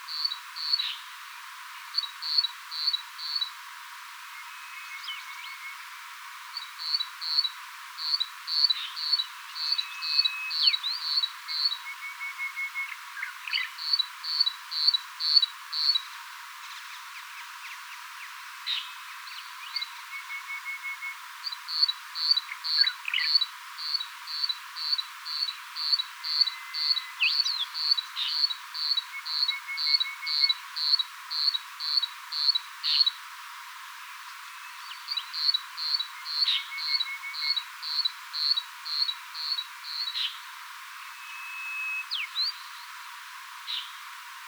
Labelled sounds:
Russet Bush Warbler (Locustella mandelli)
- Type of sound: song